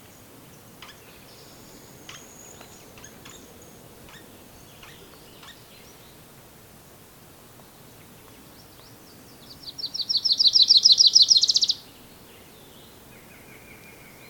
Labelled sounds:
Grace's Warbler (Setophaga graciae)
- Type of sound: song